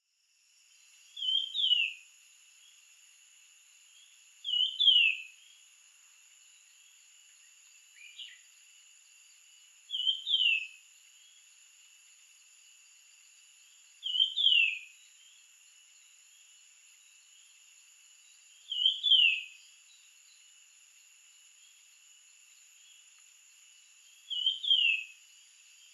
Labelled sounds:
Puff-throated Babbler (Pellorneum ruficeps)
- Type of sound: song
- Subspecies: oreum
- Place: Na Hin (forest road east of village), Khammouane, Laos
- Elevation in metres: 440
- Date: 2021-07-15 06:30